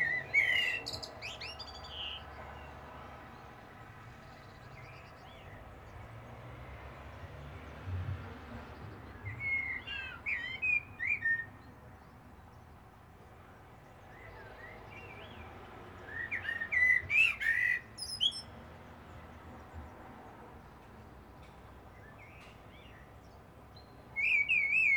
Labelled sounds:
Common Blackbird (Turdus merula)
- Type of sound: song